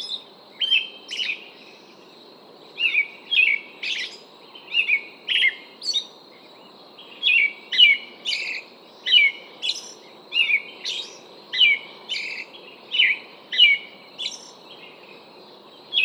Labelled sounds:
American Robin (Turdus migratorius)
- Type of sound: song